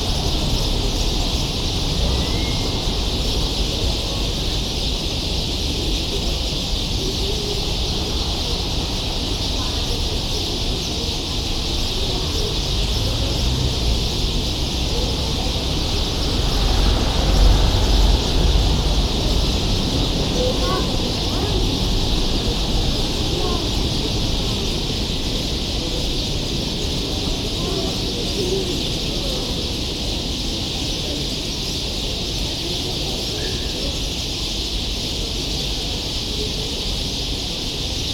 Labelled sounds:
House Sparrow (Passer domesticus)
- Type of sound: song